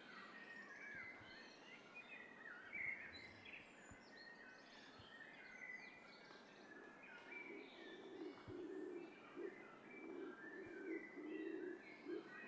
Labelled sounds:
Bolle's Pigeon (Columba bollii)
- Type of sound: song